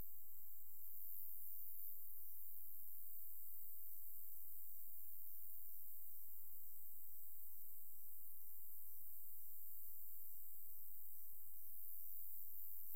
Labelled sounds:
Large Conehead (Ruspolia nitidula)
- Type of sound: calling song
- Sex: male
- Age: adult
- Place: Andalusia, Almeria, Punta Entinas-Sabinar, Spain
- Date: 2022-07-09 23:27